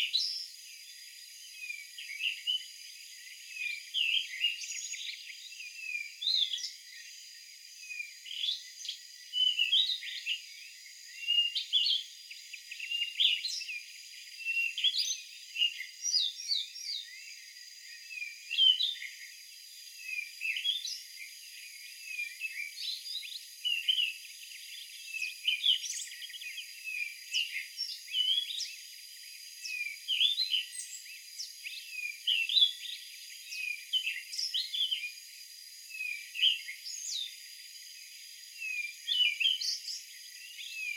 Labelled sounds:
Cape Robin-Chat (Cossypha caffra)
- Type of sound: call